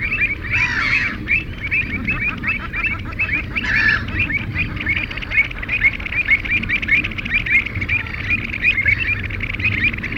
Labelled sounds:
Pied Avocet (Recurvirostra avosetta)